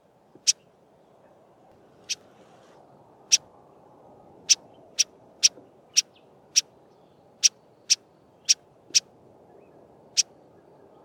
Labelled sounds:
Pearl-breasted Swallow (Hirundo dimidiata)
- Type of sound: begging call
- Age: juvenile
- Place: Ndlambe Local Municipality (near Mpeko), Western District, Eastern Cape, South Africa
- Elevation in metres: 110
- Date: 2021-02-19 12:30
- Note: One of two Pearl-breasted Swallow juveniles calling from the top of a small bush surrounded by open low bush and grassland. These two young birds kept being fed by the adults that were flying around collecting insects for them to eat. Recorded in mid summer